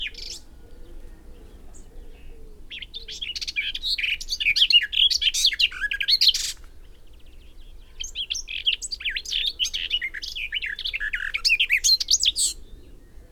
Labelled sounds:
Garden Warbler (Sylvia borin)
- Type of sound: song
- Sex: male
- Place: Ryedale District (near Helperthorpe), North Yorkshire, England, United Kingdom
- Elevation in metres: 80
- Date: 2011-05-21 06:29
- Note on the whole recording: Garden warbler song ... not filtered ... parabolic ... traffic noise